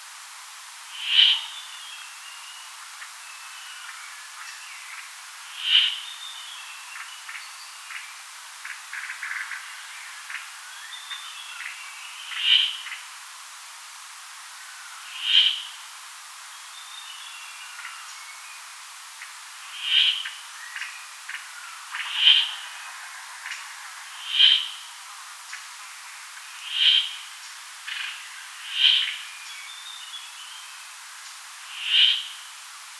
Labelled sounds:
Dark Batis (Batis crypta)
- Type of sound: song